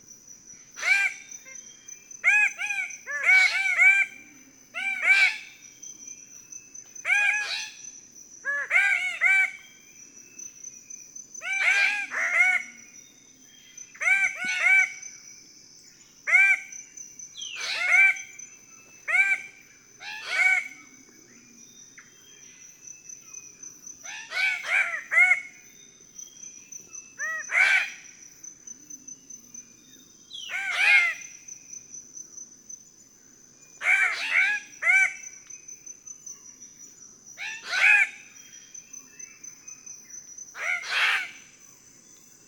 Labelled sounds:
Red Bird-of-paradise (Paradisaea rubra)
- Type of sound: song